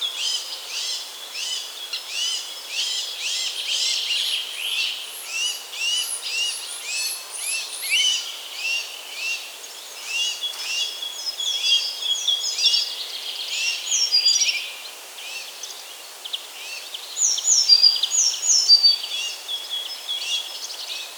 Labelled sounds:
Iberian Magpie (Cyanopica cooki)
- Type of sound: call
- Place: El Condado (near Almonte), Huelva, Andalucía, Spain
- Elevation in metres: 0
- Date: 2018-05-05 09:00